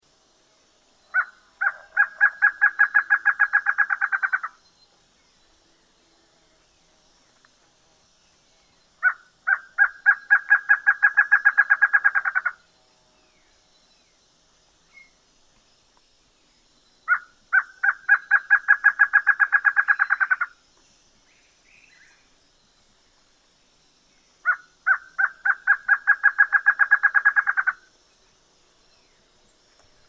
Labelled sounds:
Northern Slaty Antshrike (Thamnophilus punctatus)
- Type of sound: song
- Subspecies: leucogaster
- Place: El Chorro, Zamora-Chinchipe, Ecuador
- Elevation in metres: 950
- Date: 2012-04-09 06:35
- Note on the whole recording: response to playback from a male bird in dense roadside growth